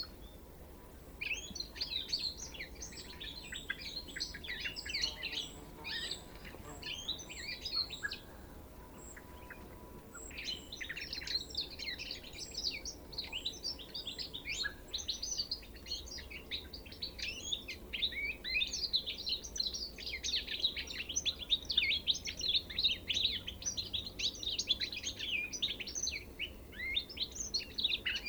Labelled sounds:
European Goldfinch (Carduelis carduelis)